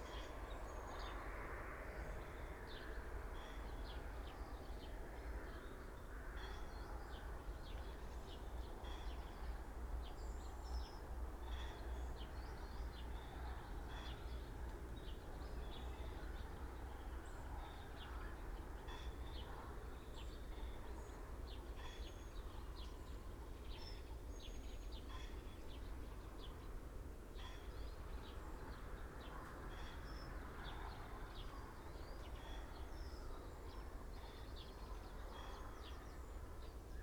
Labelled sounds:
Common Pheasant (Phasianus colchicus)
- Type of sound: call